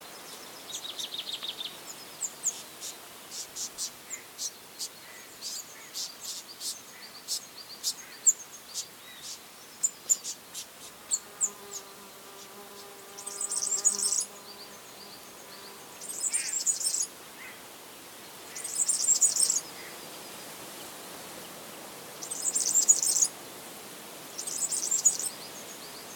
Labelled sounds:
European Serin (Serinus serinus)
- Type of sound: call, song
- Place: arroyo bejarano, córdoba, andalucía, Spain
- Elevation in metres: 420
- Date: 2018-05-04